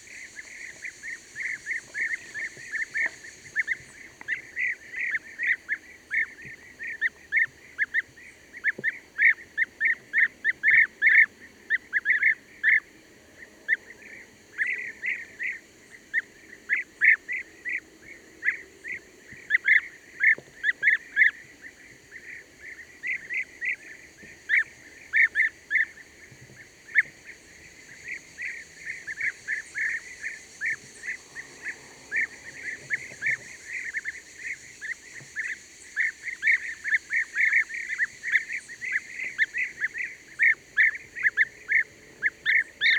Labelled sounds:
European Bee-eater (Merops apiaster)
- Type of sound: flight call